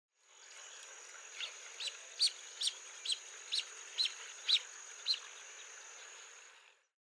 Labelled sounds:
Blue-winged Teal (Spatula discors)
- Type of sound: flight call
- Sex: male
- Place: Viera Wetlands, Florida, United States
- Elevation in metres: 10
- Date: 2013-12-01 09:09
- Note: a pair of male birds flew 25 meters across marsh